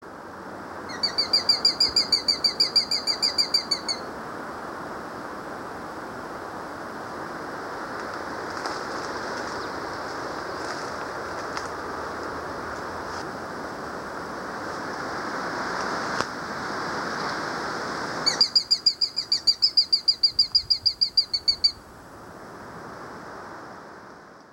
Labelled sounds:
Rufous-thighed Hawk (Accipiter erythronemius)
- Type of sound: alarm call
- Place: Dunas, área de proteção ambiental, Las Acácias - Pelotas, Rio Grande do Sul, Brazil
- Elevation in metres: 0
- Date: 2008-09-28 10:00
- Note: A pair alarmed. Probably near to the nest that not found